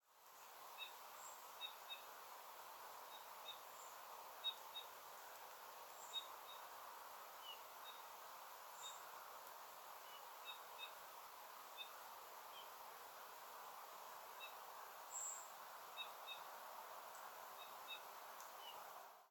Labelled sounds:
Two-barred Crossbill (Loxia leucoptera)
- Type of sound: call
- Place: Løvstakken, Bergen, Vestland, Norway
- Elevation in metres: 280
- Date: 2020-03-09 10:00